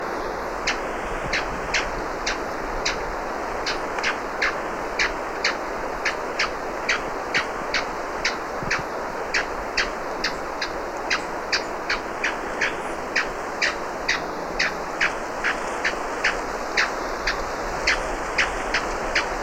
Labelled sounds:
Black-throated Spinetail (Synallaxis castanea)
- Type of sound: call
- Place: Colonia Tovar area, Aragua 1800 -, Venezuela
- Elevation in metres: 2200
- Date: 1997-07-19 10:00